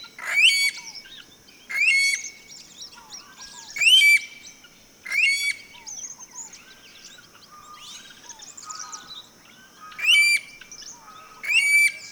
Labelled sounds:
Guira Cuckoo (Guira guira)
- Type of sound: alarme